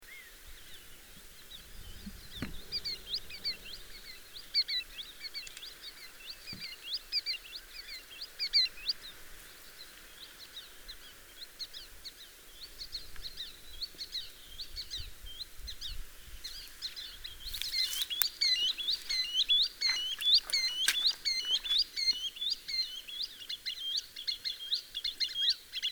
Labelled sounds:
Green Sandpiper (Tringa ochropus)
- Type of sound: song
- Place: Sokas, Latvia
- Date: 2010-05-02 17:00